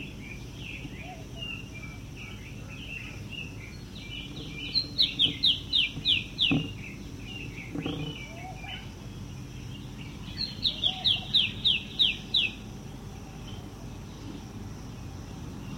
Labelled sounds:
Splendid Sunbird (Cinnyris coccinigastrus)
- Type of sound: song